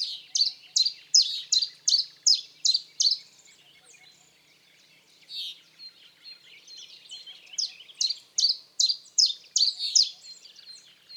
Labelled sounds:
Common Chiffchaff (Phylloscopus collybita)
- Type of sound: song